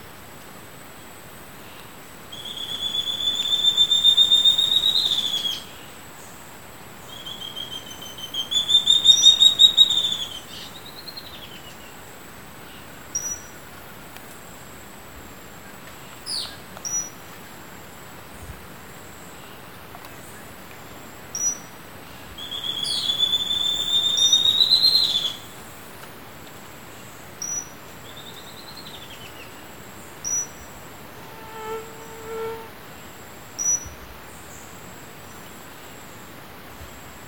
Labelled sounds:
Ocellated Antbird (Phaenostictus mcleannani)
- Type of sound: call, song
- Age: adult, juvenile
- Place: Cupica, Choco, Colombia
- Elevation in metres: 180
- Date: 2020-08-18 12:37
- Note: First song is from one of the two adults, the second one belongs to the juvenile just like the high pitch notes